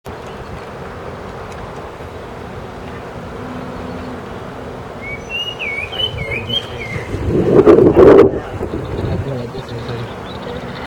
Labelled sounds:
Indian Blackbird (Turdus simillimus)
- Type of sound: song
- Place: Lonavala, Pune, Maharashtra, India
- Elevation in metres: 650
- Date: 2012-08-15 12:00